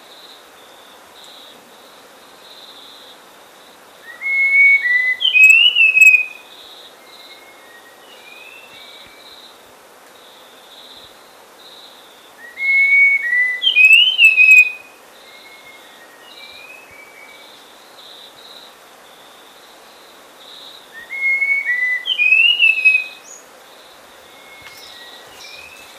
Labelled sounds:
Spot-winged Thrush (Geokichla spiloptera)
- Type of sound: song